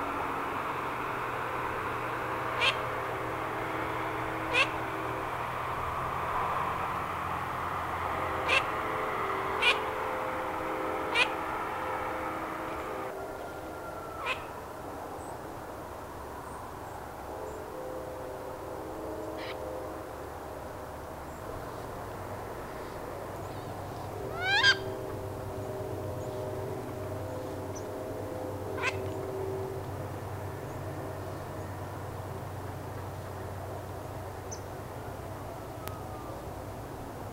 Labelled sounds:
Wood Duck (Aix sponsa)
- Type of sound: call
- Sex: female, male
- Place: Kyker Bottoms Wildlife Refuge, Maryville, Tennessee, United States
- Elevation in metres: 200
- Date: 2011-11-02
- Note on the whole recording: Several ducks in predawn light calling from flooded fields of grasses and willows, both male and female calling. There are a few call notes in here I'm not 100% on and at 2:20 you can hear the flight song of an American Woodcock but I never heard one 'peent' from anywhere close by